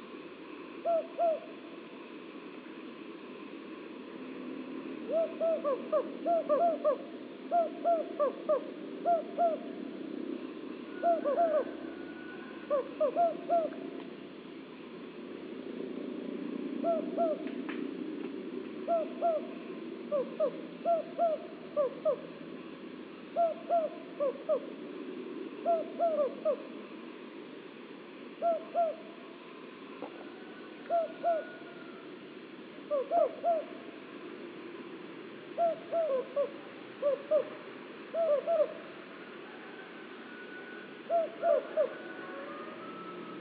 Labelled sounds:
Timor Boobook (Ninox fusca)
- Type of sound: song